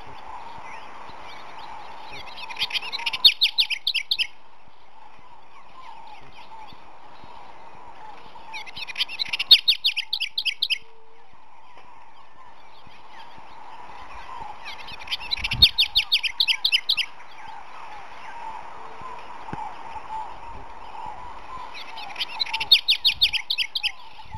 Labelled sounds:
House Wren (Troglodytes aedon)